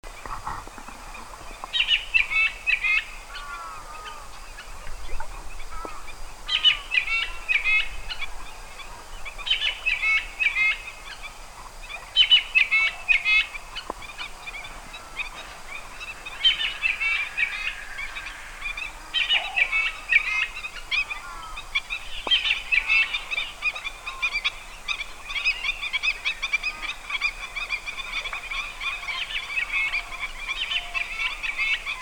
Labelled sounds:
Fork-tailed Drongo (Dicrurus adsimilis)
- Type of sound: song
- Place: Monte Christo, Joe's place, Namibia
- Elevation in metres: 1400
- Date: 2013-11-02 06:48
- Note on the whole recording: Slight high-pass filtering because of nearby machines. Bird calling from lake edge across the lake, where a few trees and shrubs present. Still dark, never had a chance of seeing it. Probably a trivial ID for a local birder. A number of call sequences at beginning, until 0:37, then African Fish Eagle, and then again the mystery bird with a variation of the call until end